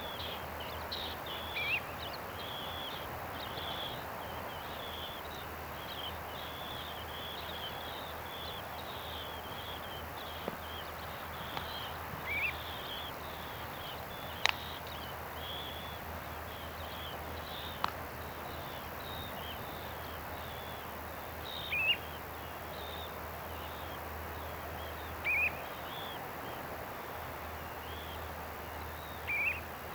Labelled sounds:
Dunlin (Calidris alpina)